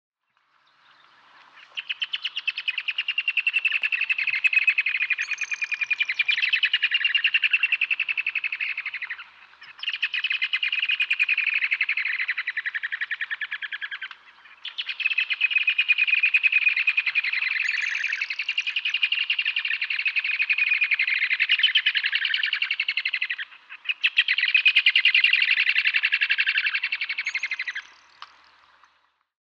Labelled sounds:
White-throated Cacholote (Pseudoseisura gutturalis)